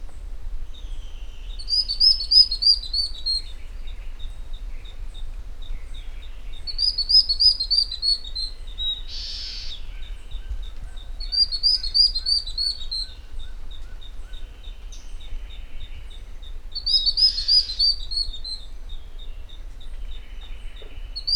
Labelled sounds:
White-bibbed Antbird (Myrmoderus loricatus)
- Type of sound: song
- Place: Macarani, Bahia, Brazil
- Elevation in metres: 320
- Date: 2016-09-21 10:00